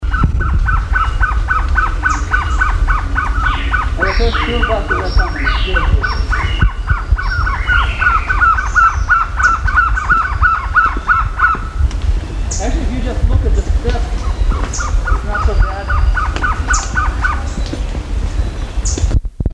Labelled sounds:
Gartered Trogon (Trogon caligatus)
- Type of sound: song
- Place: Yucatan Peninsula, Mexico
- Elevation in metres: 30
- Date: 1995-01-13 09:30